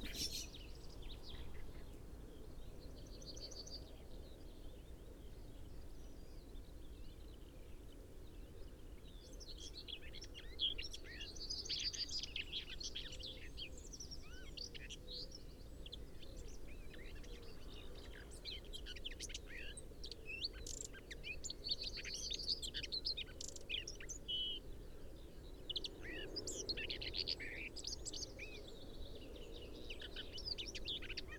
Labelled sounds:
Common Whitethroat (Curruca communis)